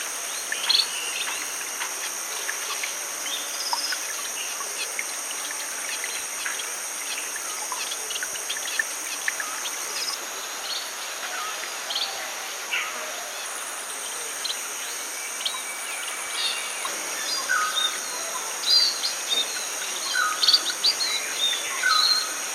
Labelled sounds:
White-rumped Munia (Lonchura striata)
- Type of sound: call
- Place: Kudawa town, Ratnapura, Sabaragamuwa Province, Sri Lanka
- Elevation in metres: 300
- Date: 2007-03-05 10:30
- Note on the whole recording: Small flock foraging on freshly cut rice, in rice fields below Blue Magpie Lodge